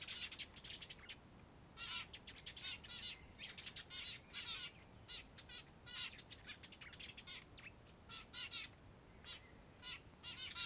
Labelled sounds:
Eurasian Tree Sparrow (Passer montanus)